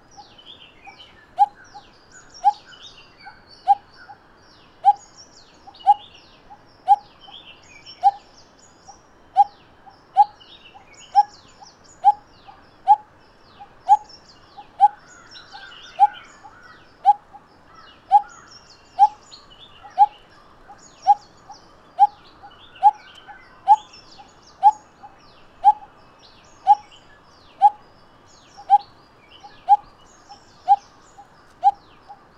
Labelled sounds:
Coppersmith Barbet (Psilopogon haemacephalus)
- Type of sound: song